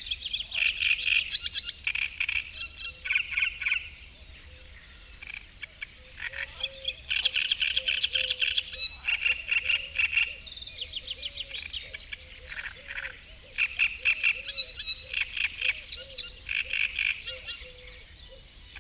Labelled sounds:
Marsh Frog (Pelophylax ridibundus)
- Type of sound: advertisement call